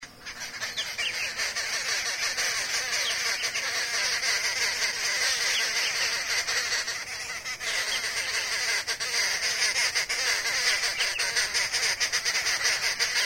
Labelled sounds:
Arrow-marked Babbler (Turdoides jardineii)
- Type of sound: Alarm call
- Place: Mopane Bush Camp, South Africa
- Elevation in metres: 515
- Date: 2011-01-17 16:30
- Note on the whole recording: Babblers mobbing the fuzzy cover on the microphones